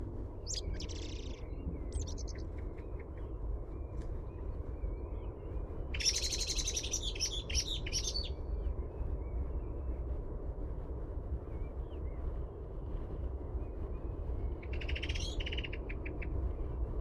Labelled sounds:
Common Blackbird (Turdus merula)
- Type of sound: alarm call
- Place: Hjörthagen, Sweden
- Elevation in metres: 5
- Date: 2012-03-21
- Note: A plastic type subsong recorded before the bird noticed me a gave alarm